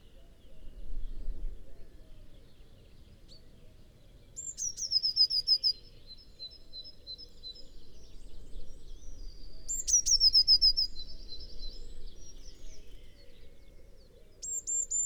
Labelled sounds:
Eurasian Blue Tit (Cyanistes caeruleus)
- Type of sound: song